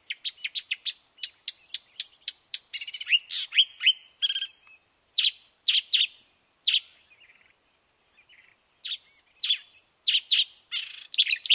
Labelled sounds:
Marsh Warbler (Acrocephalus palustris)